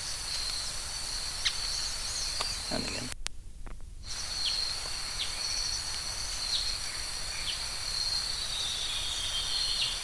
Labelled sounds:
Striated Softtail (Thripophaga macroura)
- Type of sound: duet